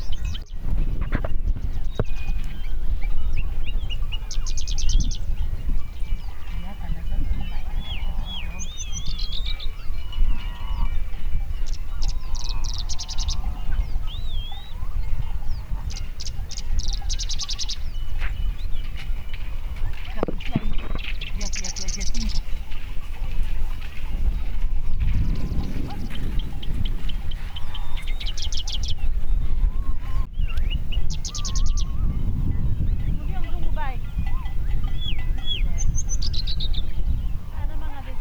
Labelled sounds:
Singing Bush Lark (Mirafra cantillans)
- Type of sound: song